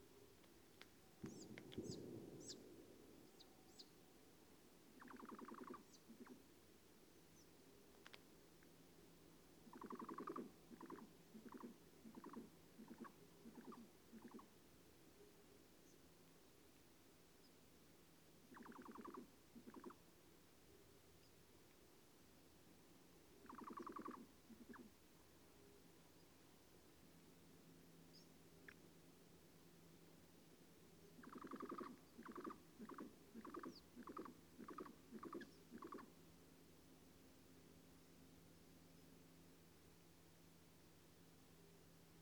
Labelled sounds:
Great Grey Owl (Strix nebulosa)